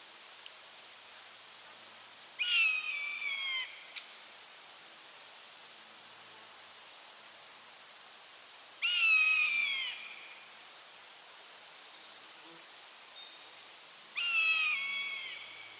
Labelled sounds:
Common Buzzard (Buteo buteo)
- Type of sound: flight call